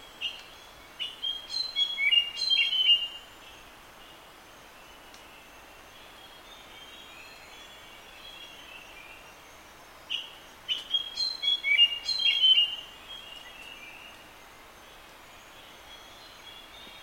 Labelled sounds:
Visayan Bulbul (Hypsipetes guimarasensis)